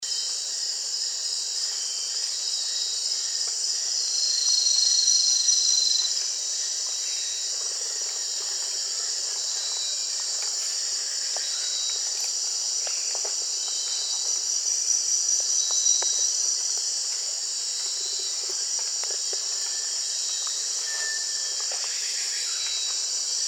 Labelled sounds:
White-chested Puffbird (Malacoptila fusca)
- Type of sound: call, song
- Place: Sacha Lodge, Sucumbios, Ecuador
- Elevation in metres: 250
- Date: 2009-07-07 17:25